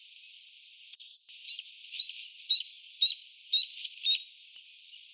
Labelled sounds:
Freckle-breasted Thornbird (Phacellodomus striaticollis)
- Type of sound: song
- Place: Miramar, San Justo Department, Córdoba Province, Argentina
- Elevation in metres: 70
- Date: 2023-08-03 11:00